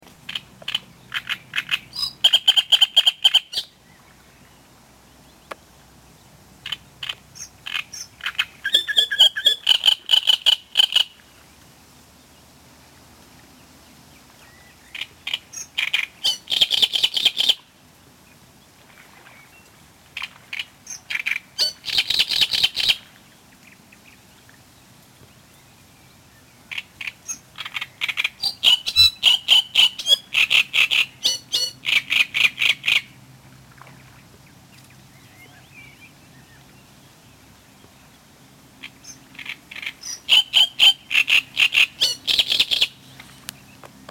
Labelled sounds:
Great Reed Warbler (Acrocephalus arundinaceus)
- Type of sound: song
- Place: Sjuhalla brygga, Karlskrona Municipality, Blekinge län, Sweden
- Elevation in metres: 0
- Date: 2016-05-17 18:30